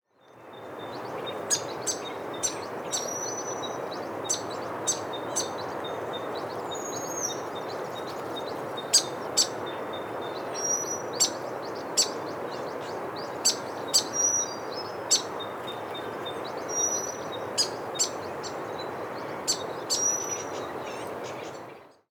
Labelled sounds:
Grey Fantail (Rhipidura albiscapa)
- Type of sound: call
- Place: Ansons Bay, Break O'Day Council, Tasmania, Australia
- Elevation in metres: 150
- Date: 2020-11-22 07:30